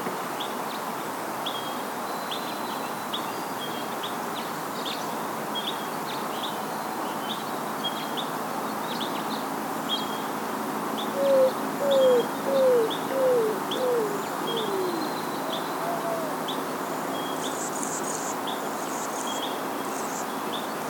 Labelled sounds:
Greater Roadrunner (Geococcyx californianus)
- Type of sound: call